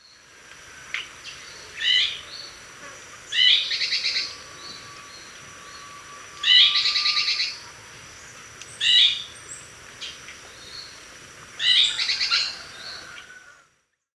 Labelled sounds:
Hairy-backed Bulbul (Tricholestes criniger)
- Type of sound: call
- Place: Lower Kinabatangan River, Sabah, Borneo, Malaysia
- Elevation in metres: 20
- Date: 2015-07-23 17:30